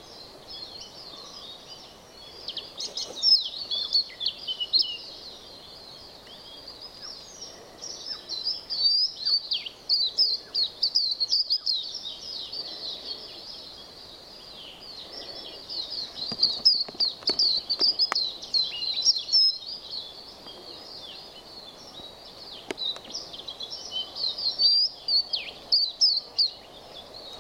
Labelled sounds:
Green-backed White-eye (Zosterops xanthochroa)